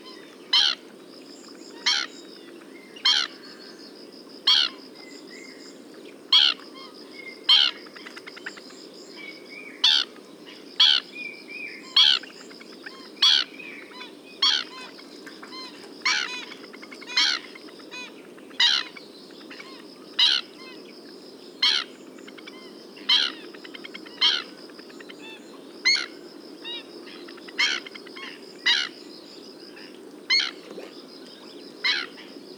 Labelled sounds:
Black-winged Stilt (Himantopus himantopus)
- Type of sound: call
- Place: Mai Po Nature Reserve, New Territories, Hong Kong, China
- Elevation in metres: 0
- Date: 2020-04-27 09:30